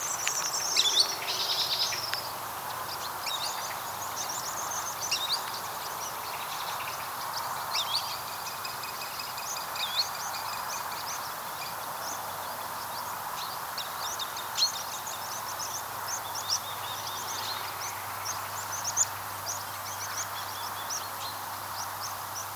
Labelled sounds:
Green Sandpiper (Tringa ochropus)
- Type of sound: call
- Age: adult
- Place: Zagreb, Grad Zagreb, Croatia
- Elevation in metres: 110
- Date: 2024-01-14 10:00